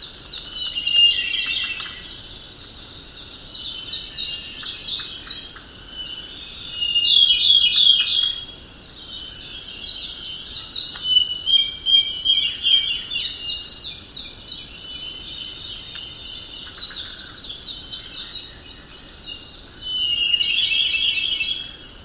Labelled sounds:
Ryukyu Robin (Larvivora komadori)